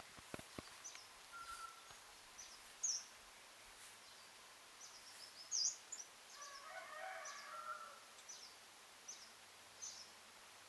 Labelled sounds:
Streak-breasted Scimitar Babbler (Pomatorhinus ruficollis)
- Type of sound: call